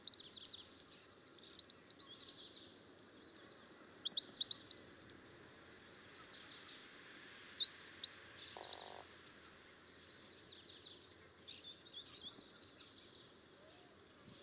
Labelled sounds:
White-naped Xenopsaris (Xenopsaris albinucha)
- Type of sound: song